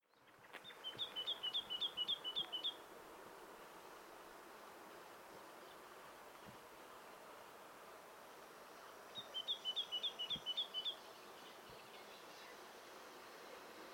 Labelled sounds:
Great Tit (Parus major)
- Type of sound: song
- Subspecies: bokharensis
- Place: Zevershan National Reserve, Uzbekistan
- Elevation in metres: 700
- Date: 2019-06-04 08:00